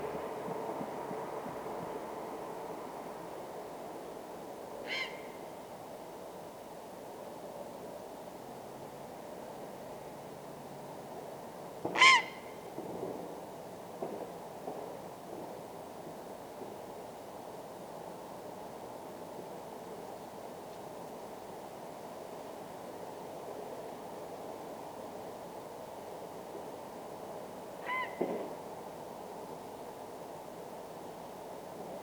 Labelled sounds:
Grey Heron (Ardea cinerea)
- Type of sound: call, flight call, nocturnal flight call
- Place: Great Britain (near Meppershall), Central Bedfordshire, England, United Kingdom
- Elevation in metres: 70
- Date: 2021-11-13 17:46
- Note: Recorder runs all night in garden in semi-rural Bedfordshire. No modification to recording